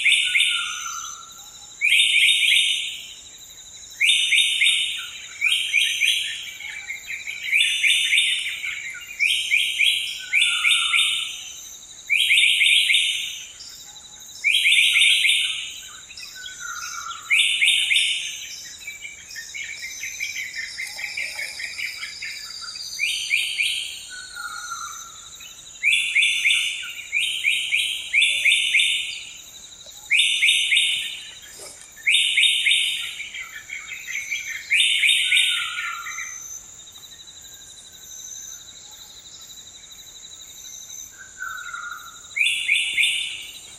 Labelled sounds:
Dusky Long-tailed Cuckoo (Cercococcyx mechowi)